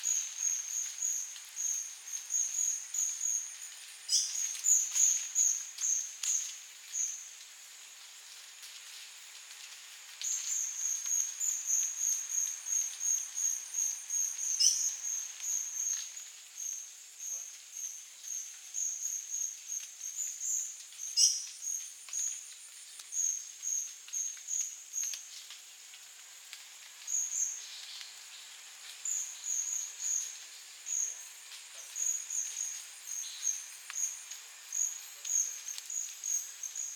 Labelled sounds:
Blue-eared Kingfisher (Alcedo meninting)
- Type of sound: duet
- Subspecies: meninting
- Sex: female, male
- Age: adult
- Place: Jelutong Tower, Central Catchment Nature Reserve, Singapore
- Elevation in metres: 30
- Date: 2023-11-17 08:00
- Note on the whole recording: Siberian Blue Robin calling sporadically and fairly prominently in the recording